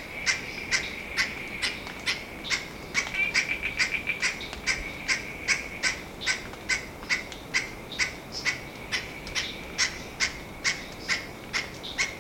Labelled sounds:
White-throated Toucanet (Aulacorhynchus albivitta)
- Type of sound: song